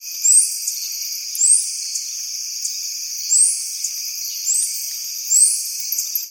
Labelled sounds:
Paradise Tanager (Tangara chilensis)
- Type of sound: song
- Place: 'piste Armontabo', piste de Saut Maripa, Saint-Georges, French Guiana
- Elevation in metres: 90
- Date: 2019-01-27 08:00